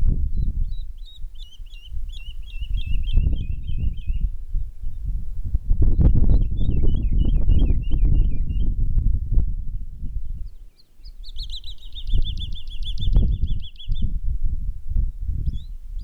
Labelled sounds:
Woodlark (Lullula arborea)
- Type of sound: song